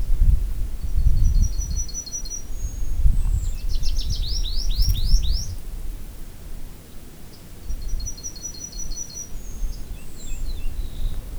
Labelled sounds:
Yellowhammer (Emberiza citrinella)
- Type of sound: song